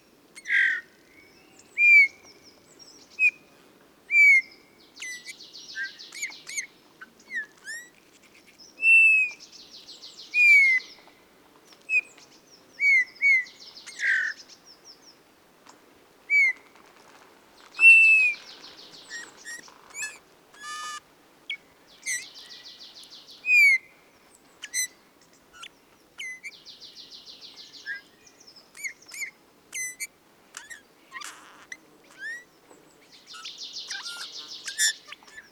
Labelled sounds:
Eurasian Bullfinch (Pyrrhula pyrrhula)
- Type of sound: song